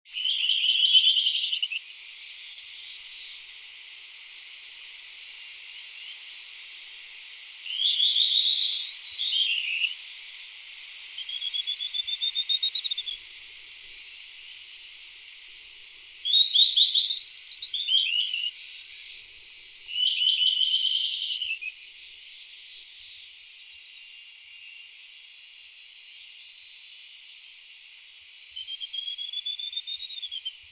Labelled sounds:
Ocellated Antbird (Phaenostictus mcleannani)
- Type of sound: call, song
- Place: Parque Nacional San Lorenzo, Colón, Panamá, Panama
- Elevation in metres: 140
- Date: 2014-02-17